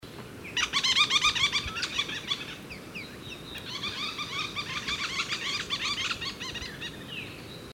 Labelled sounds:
Streaked Flycatcher (Myiodynastes maculatus)
- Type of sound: call, chase calls
- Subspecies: chapmani
- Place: Loja: Tambo Negro 10 km E Macará, Ecuador
- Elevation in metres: 650
- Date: 1991-02-04 10:20